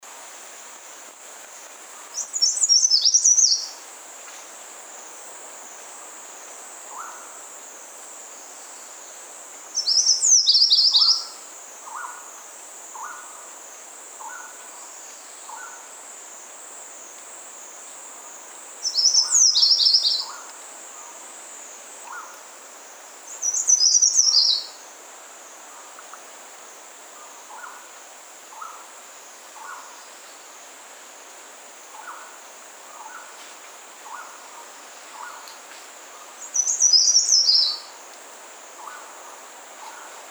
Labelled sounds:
Kloss's Leaf Warbler (Phylloscopus ogilviegranti)
- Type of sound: song
- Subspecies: klossi
- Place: east of Ho Tuyen Lam Lake, Dalat Plateau, Lam Ha District, Lâm Đồng, Vietnam
- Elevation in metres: 1650
- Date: 2014-03-08 10:27